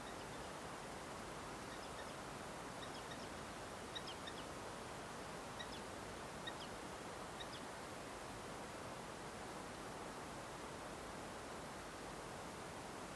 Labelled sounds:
Eurasian Hobby (Falco subbuteo)
- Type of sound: flight call
- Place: Ruotila, Kouvola, Kymenlaakso, Finland
- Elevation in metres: 40
- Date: 2016-07-19 22:10